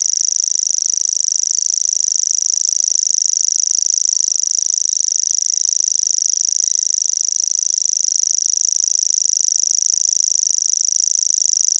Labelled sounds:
Common Grasshopper Warbler (Locustella naevia)
- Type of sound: song